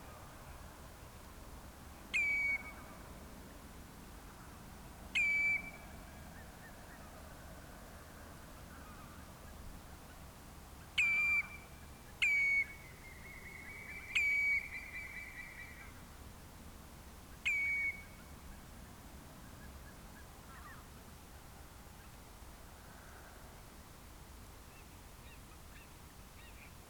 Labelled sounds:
Common Redshank (Tringa totanus)
- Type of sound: call